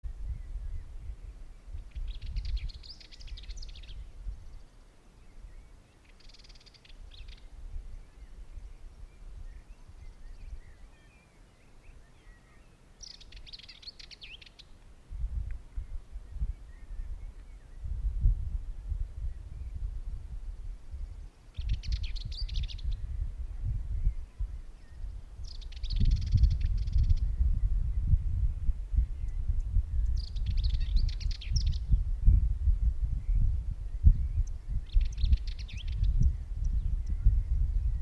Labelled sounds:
Rüppell's Warbler (Curruca ruppeli)
- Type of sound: song
- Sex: male
- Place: Çamlıyayla, Çamlıyayla, Mersin, Turkey
- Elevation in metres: 1100
- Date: 2018-04-29 15:30
- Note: The bird was in nesting area covered with rocks and bushes